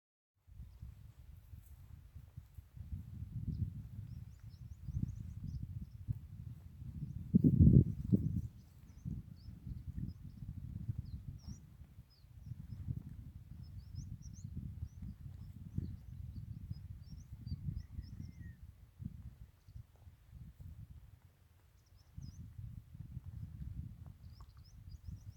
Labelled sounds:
Horned Lark (Eremophila alpestris)
- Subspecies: peregrina
- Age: adult
- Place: Toca, Boyacá, Colombia
- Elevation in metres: 2700
- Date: 2017-10-12 08:30